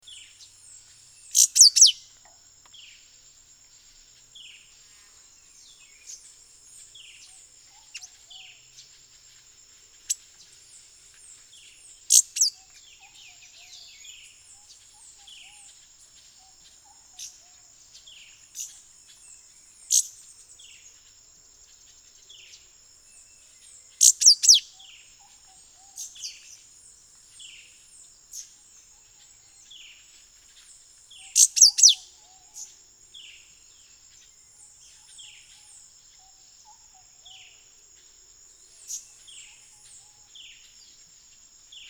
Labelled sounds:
Black-faced Grosbeak (Caryothraustes poliogaster)
- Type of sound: call
- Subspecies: scapularis
- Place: La Selva, Sarapiqui, Heredia, Costa Rica
- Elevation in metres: 400
- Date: 2011-02-10 06:30
- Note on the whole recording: natural vocalization from one bird in a flock of five